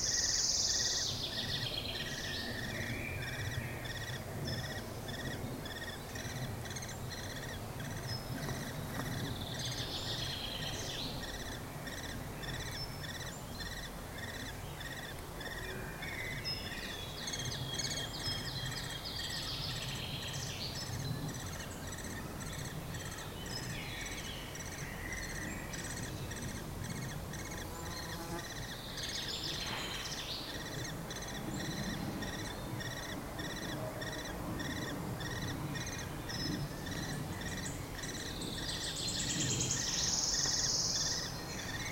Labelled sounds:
Wood Warbler (Phylloscopus sibilatrix)
- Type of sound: song